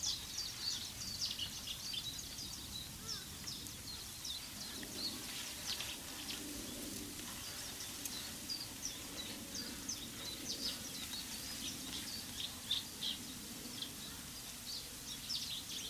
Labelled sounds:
African Reed Warbler (Acrocephalus baeticatus)
- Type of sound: song